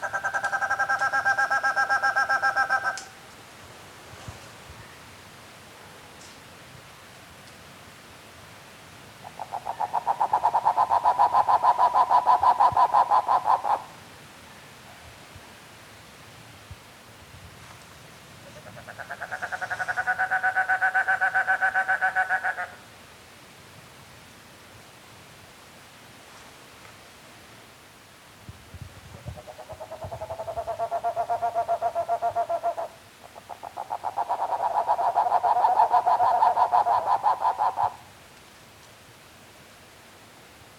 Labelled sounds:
Long-tufted Screech Owl (Megascops sanctaecatarinae)
- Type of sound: song